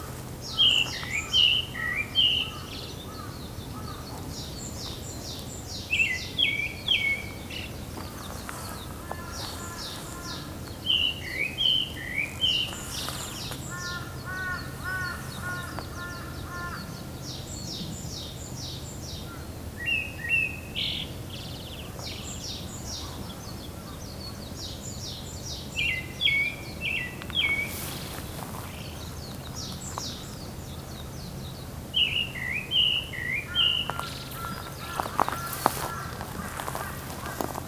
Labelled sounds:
Pale Thrush (Turdus pallidus)
- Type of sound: song
- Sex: male
- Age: adult
- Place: Busan, Busan, South Korea
- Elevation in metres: 60
- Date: 2017-04-29 09:00